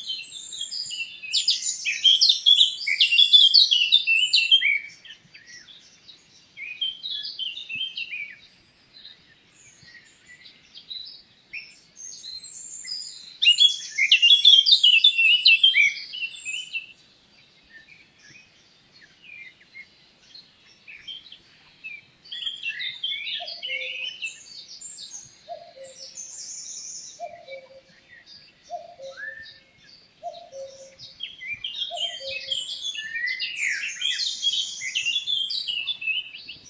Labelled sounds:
Eurasian Blackcap (Sylvia atricapilla)
- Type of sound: song